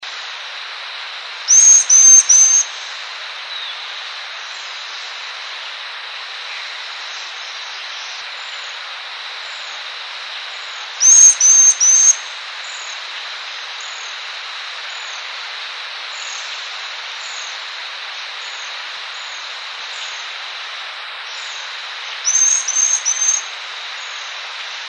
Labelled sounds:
Buff-banded Tyrannulet (Mecocerculus hellmayri)
- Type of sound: call
- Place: Tariquia, Los Pinos, Tarija, Bolivia
- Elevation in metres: 1700
- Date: 2005-01-19 7:15